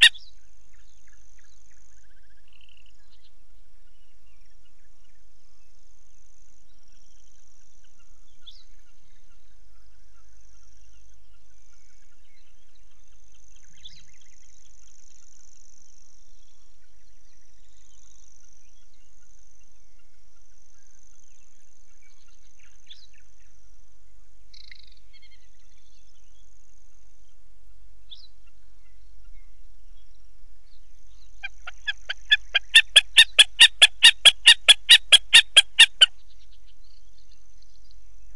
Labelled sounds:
Common Snipe (Gallinago gallinago)
- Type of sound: call